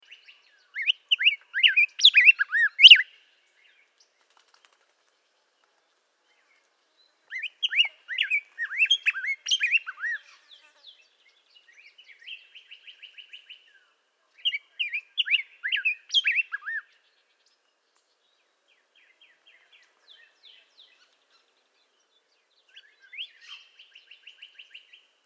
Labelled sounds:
Yellow Grosbeak (Pheucticus chrysopeplus)
- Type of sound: song
- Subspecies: dilutus
- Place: Minas Nuevas, Álamos, Sonora, Mexico
- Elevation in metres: 400
- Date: 2019-07-26 18:26
- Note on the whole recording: primary bird a one-year-old male; bird in the background toward end not seen; Microondas La Luna road